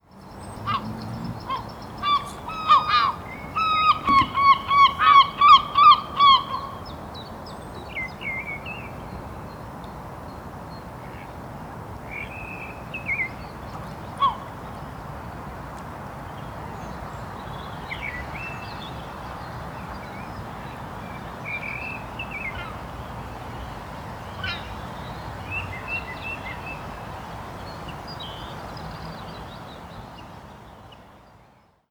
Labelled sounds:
European Herring Gull (Larus argentatus)
- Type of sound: flight call
- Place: Wyken Slough Park, Coventry, West Midlands, England, United Kingdom
- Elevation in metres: 90
- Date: 2018-04-14 14:15